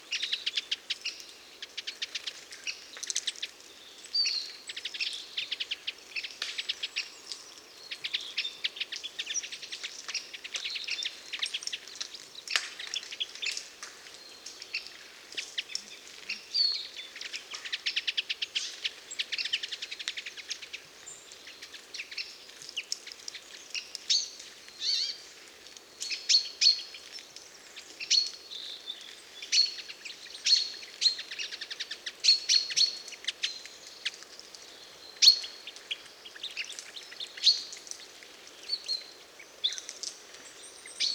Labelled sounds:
Brambling (Fringilla montifringilla)
- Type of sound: alarm call, call, flight call
- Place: Gambaiseuil, Yvelines, Île-de-France, France
- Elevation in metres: 150
- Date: 2021-10-10 08:30